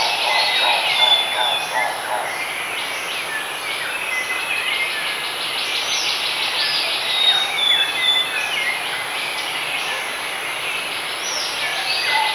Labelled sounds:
Swynnerton's Robin (Swynnertonia swynnertoni)
- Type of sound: song